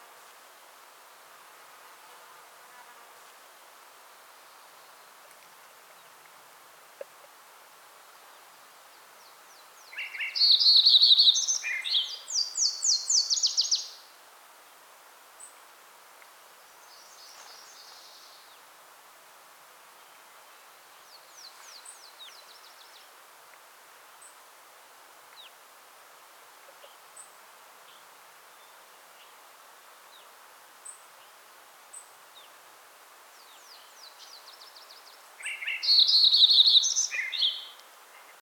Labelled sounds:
Lincoln's Sparrow (Melospiza lincolnii)
- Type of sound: song